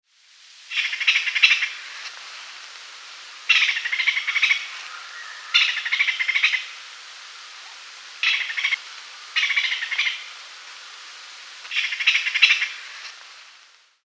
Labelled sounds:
Bay Woodpecker (Blythipicus pyrrhotis)
- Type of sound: call
- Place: Mongar, Bhutan
- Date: 2000-04-21
- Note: 'squirrel' call